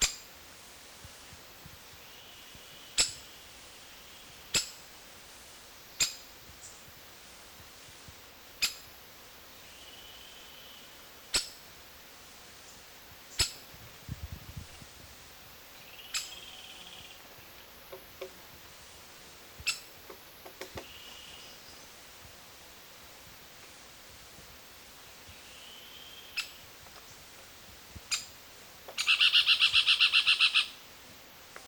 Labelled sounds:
Smoky-brown Woodpecker (Leuconotopicus fumigatus)
- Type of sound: call